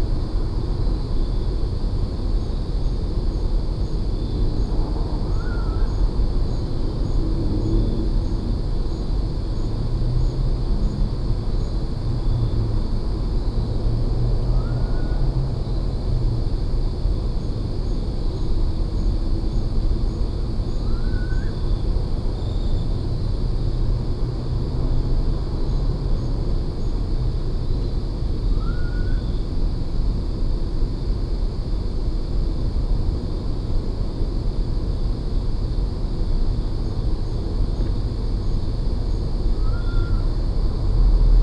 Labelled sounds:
Eastern Screech Owl (Megascops asio)
- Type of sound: call